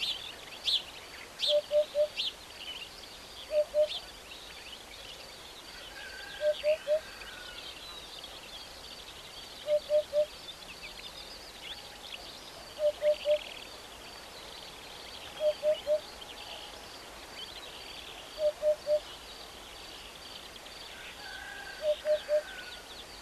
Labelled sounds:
Eurasian Hoopoe (Upupa epops)
- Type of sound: song